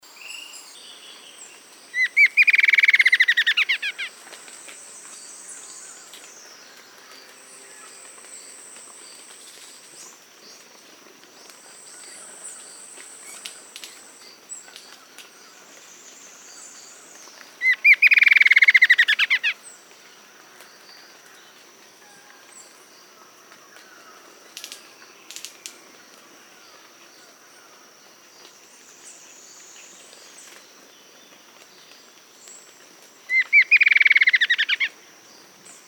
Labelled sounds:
Rufous-margined Antwren (Herpsilochmus rufimarginatus)
- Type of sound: song
- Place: Reserva Natural da Vale - Linhares, Espirito Santo, Brazil
- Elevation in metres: 40
- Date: 2004-03-15 07:16